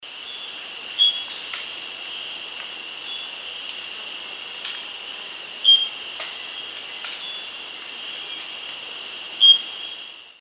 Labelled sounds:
Fiery-capped Manakin (Machaeropterus pyrocephalus)
- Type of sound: song
- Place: Cristalino Jungle Lodge, MT, Brazil
- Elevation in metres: 260
- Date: 1997-09-04 10:41
- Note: Pedras trail - terra firme forest